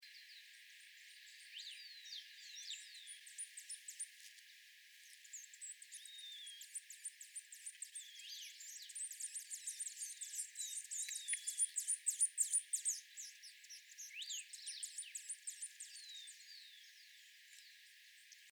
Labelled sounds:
Grey-bellied Comet (Taphrolesbia griseiventris)
- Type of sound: flight call
- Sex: male
- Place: Cajamarca, Cajamarca, Peru
- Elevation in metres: 2900
- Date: 2018-05-12 07:30
- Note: Habian cuatro machos volando , al parecer defendiendo su territorio , es ahí donde vocalizaron